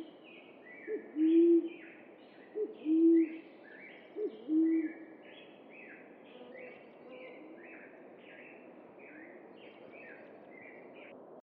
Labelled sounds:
Band-tailed Pigeon (Patagioenas fasciata)
- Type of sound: song